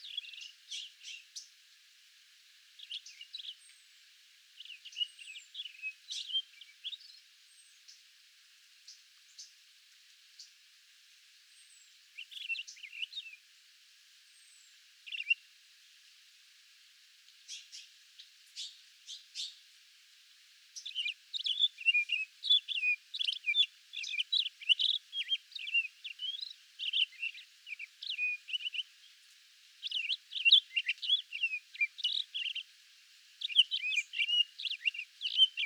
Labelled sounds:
Townsend's Solitaire (Myadestes townsendi)
- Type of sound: song